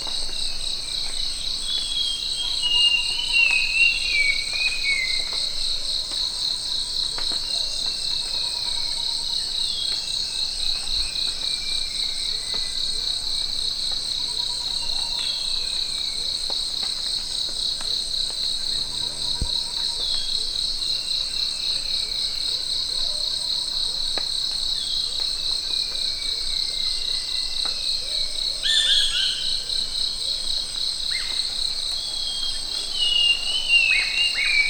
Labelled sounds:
Crimson-winged Woodpecker (Picus puniceus)
- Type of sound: song